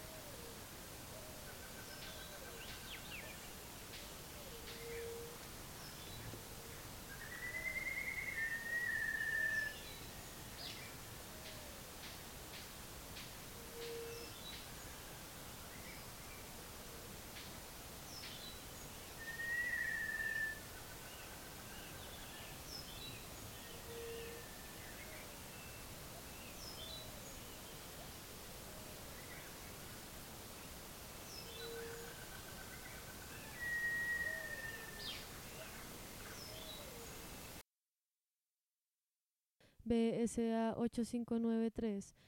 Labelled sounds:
Little Tinamou (Crypturellus soui)
- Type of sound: song